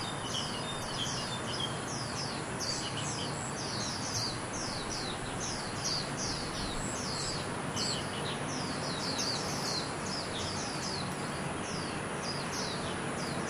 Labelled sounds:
Swinhoe's White-eye (Zosterops simplex)
- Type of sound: call